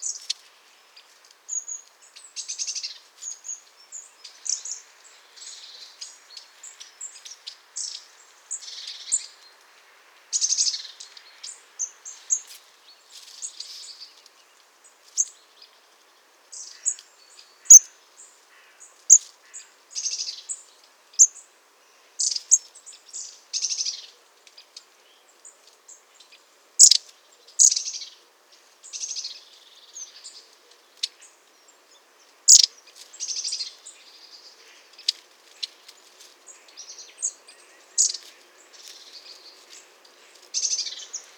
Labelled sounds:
Long-tailed Tit (Aegithalos caudatus)